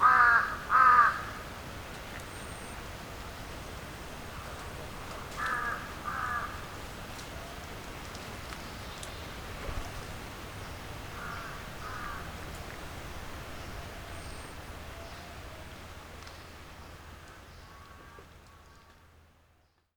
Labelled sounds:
Large-billed Crow (Corvus macrorhynchos)
- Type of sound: song